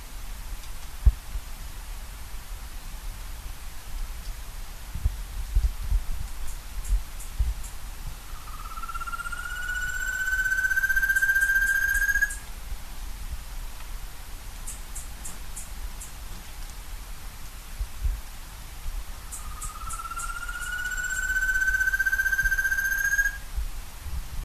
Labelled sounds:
Rufous-tailed Antthrush (Chamaeza ruficauda)
- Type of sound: song